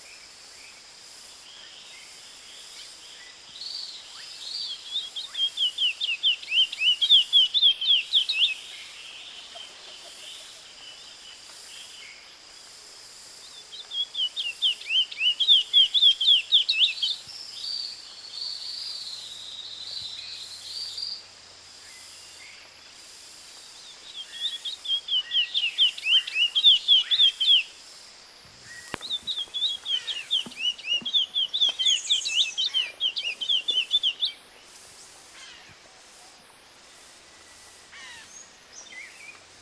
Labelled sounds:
Thick-billed Seed Finch (Sporophila funerea)
- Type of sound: song